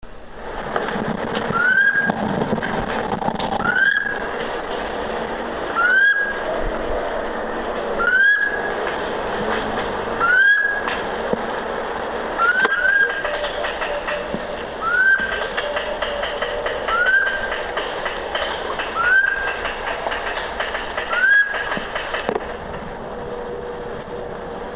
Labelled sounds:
White-faced Nunbird (Hapaloptila castanea)
- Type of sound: song
- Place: Reserva Las Gralarias, Pichincha, Ecuador
- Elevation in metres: 2300
- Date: 2007-04-04 08:00